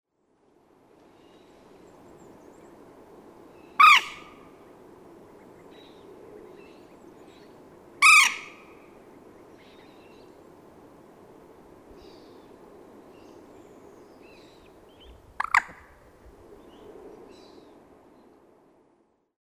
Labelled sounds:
Common Moorhen (Gallinula chloropus)
- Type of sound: call
- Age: juvenile
- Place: Exeter, Devon, United Kingdom
- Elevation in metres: 70
- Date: 2016-07-31 08:30
- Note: habitat: urban park behaviour: five birds swimming in the pond